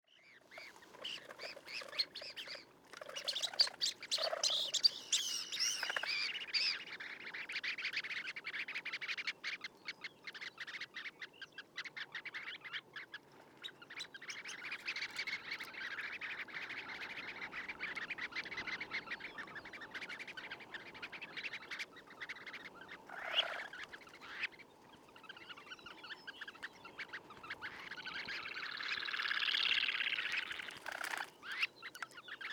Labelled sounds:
Red Phalarope (Phalaropus fulicarius)
- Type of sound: call, song
- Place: Barrow, North Slope Borough, Alaska, United States
- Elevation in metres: 0
- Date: 2017-06-14 07:51